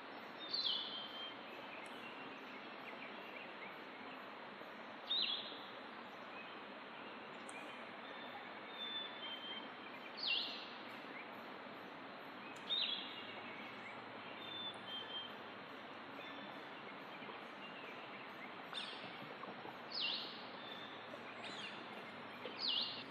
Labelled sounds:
Blue-headed Vireo (Vireo solitarius)
- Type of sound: song